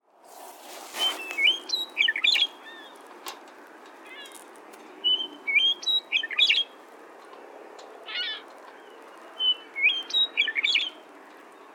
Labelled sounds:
Western Meadowlark (Sturnella neglecta)
- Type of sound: song
- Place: Yolo County Landfill, Yolo County, California, United States
- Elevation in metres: 10
- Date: 2021-01-30 15:30